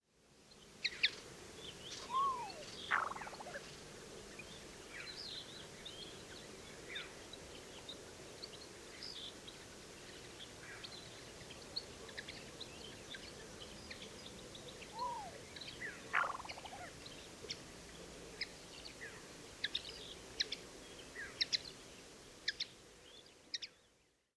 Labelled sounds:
Black-bellied Sandgrouse (Pterocles orientalis)
- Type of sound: call, flight call
- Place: steppes west of A-2214, between Ontineña and Candasnos, Los Monegros, Huesca, Aragón, Spain
- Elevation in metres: 300
- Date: 2019-12-06 10:00